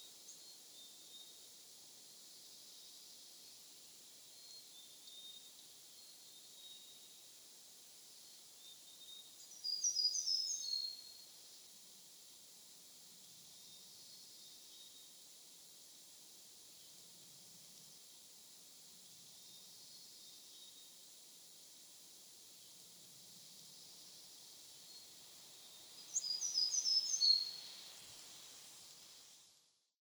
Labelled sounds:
Hermit Warbler (Setophaga occidentalis)
- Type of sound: song